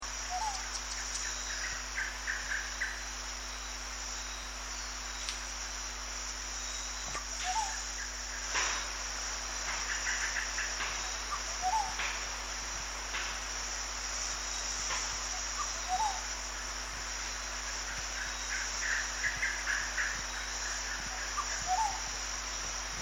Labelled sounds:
Western Oriole (Oriolus brachyrynchus)
- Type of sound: song
- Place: Freetown Peninsula, Sierra Leone
- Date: 2006-12-02